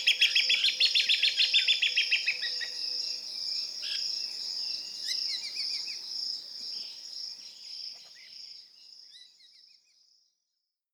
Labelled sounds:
Crowned Hornbill (Lophoceros alboterminatus)
- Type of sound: song